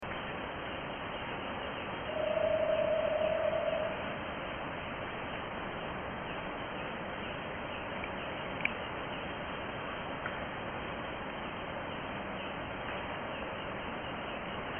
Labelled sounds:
Yellow-spotted Barbet (Buccanodon duchaillui)
- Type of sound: call
- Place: Kakamega National Park, Kakamega, Kenya
- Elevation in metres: 1600
- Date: 2015-02-05 19:30
- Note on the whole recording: Heard three times. It was already dark